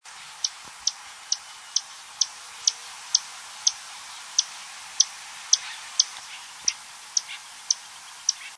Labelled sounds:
Common Tody-Flycatcher (Todirostrum cinereum)
- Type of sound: song
- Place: Hato La Hidra, Las Vegas, Cojedes 9.21, -68.32, Venezuela
- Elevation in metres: 110
- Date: 2004-02-14 08:00
- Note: Calls of one bird in mixed flock